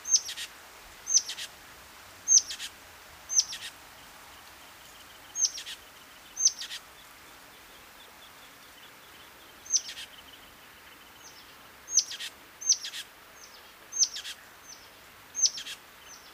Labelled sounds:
Oak Titmouse (Baeolophus inornatus)
- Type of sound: call